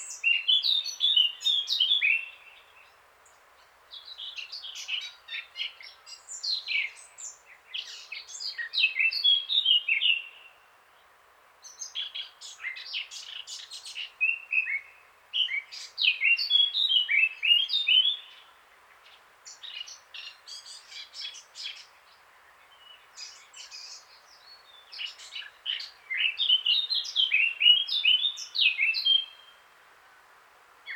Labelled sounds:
Eurasian Blackcap (Sylvia atricapilla)